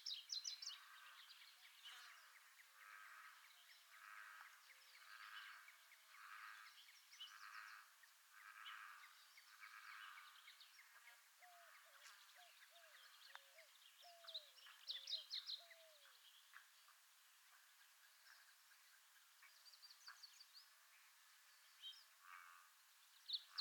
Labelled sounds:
Varied Bunting (Passerina versicolor)
- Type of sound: subsong